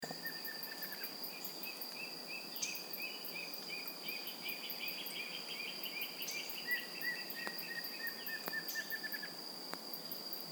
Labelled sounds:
Rusty-breasted Nunlet (Nonnula rubecula)
- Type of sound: call
- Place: Monte Alegre, Telêmaco Borba, Paraná, Brazil
- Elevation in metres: 850
- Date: 2013-02-25 06:30